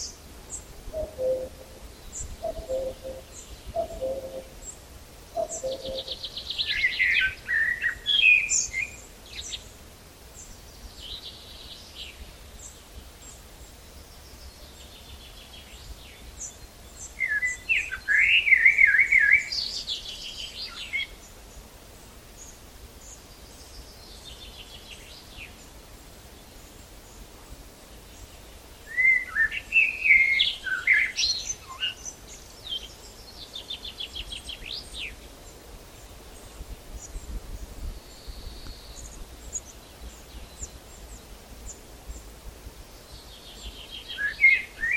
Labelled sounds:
Common Blackbird (Turdus merula)
- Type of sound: song